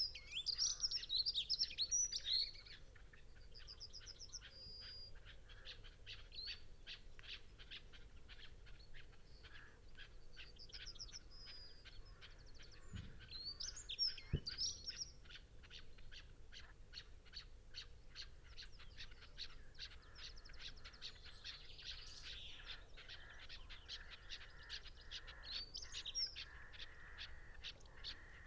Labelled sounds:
Red-legged Partridge (Alectoris rufa)
- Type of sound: call